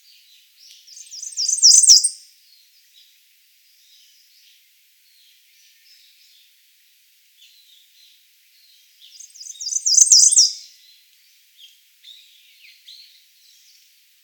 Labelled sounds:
Ijima's Leaf Warbler (Phylloscopus ijimae)
- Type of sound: call, song
- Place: Miyakejima, Tokyo, Japan
- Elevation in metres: 60
- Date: 2018-04-09 07:40